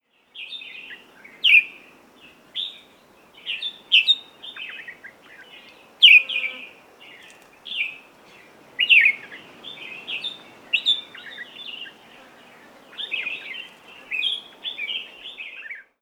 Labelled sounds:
Red-whiskered Bulbul (Pycnonotus jocosus)
- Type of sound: call
- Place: Gorges View Point, Black River Gorges National Park, Savanne District, Mauritius
- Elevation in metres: 700
- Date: 2017-10-04 09:40